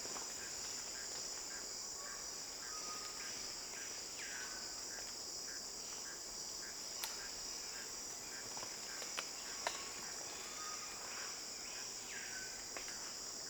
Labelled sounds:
Screaming Piha (Lipaugus vociferans)
- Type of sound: call